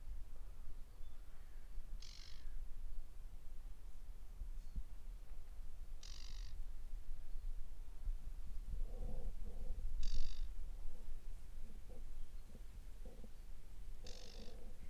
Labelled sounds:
Blyth's Reed Warbler (Acrocephalus dumetorum)
- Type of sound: call